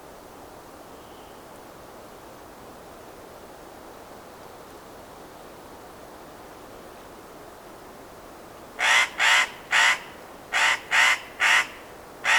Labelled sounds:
Spotted Nutcracker (Nucifraga caryocatactes)